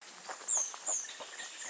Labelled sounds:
Olive-backed Pipit (Anthus hodgsoni)
- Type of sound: flight call
- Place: Thailand
- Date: 2023-03-21 08:00